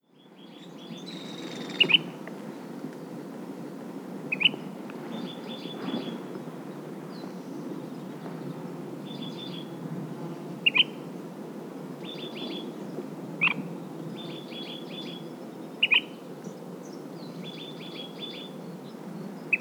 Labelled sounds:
Ash-throated Flycatcher (Myiarchus cinerascens)
- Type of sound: call
- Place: California (near Greenfield), Monterey County, California, United States
- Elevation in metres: 650
- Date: 2017-04-23 10:54
- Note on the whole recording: Chaparral habitat. Unknown rattle call at the begining (woodpecker?), and unknown call at 1:29.0